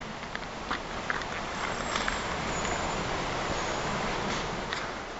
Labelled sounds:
Hazel Grouse (Tetrastes bonasia)
- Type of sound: cheep
- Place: Zavolzhe, Russian Federation
- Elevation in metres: 130
- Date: 2012-08-23